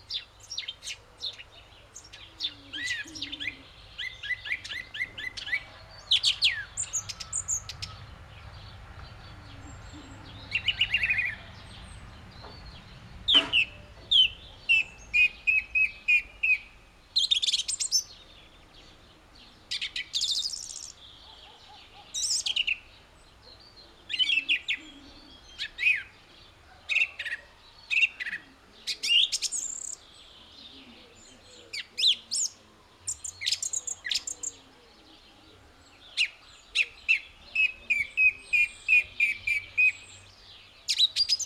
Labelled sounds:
Song Thrush (Turdus philomelos)
- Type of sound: song